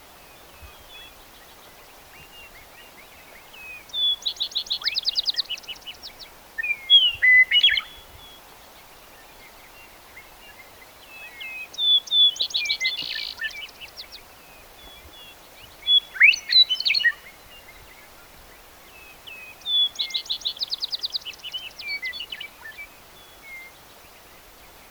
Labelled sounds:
Western Meadowlark (Sturnella neglecta)
- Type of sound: song